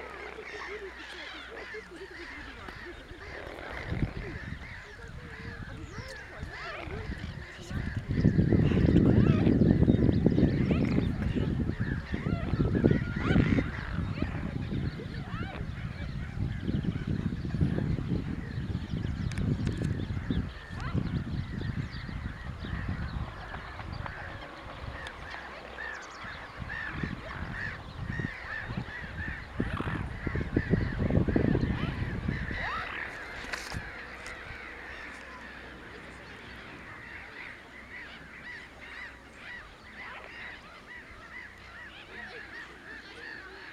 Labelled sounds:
Mute Swan (Cygnus olor)
- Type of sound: call